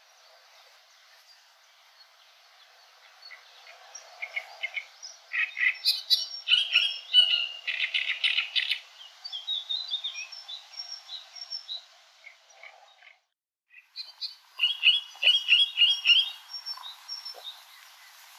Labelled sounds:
Great Reed Warbler (Acrocephalus arundinaceus)
- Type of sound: song